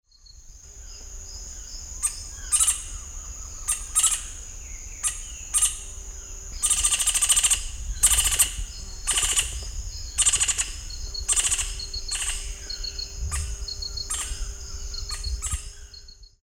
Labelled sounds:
Guayaquil Woodpecker (Campephilus gayaquilensis)
- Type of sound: call, flight call
- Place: Esmeraldas: Palma Real, Río Santiago, Ecuador
- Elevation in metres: 120